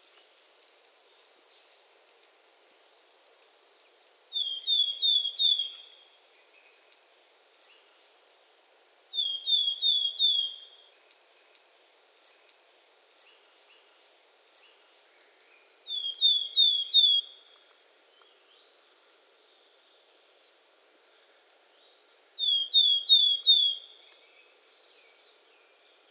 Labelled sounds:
Willow Tit (Poecile montanus)
- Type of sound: song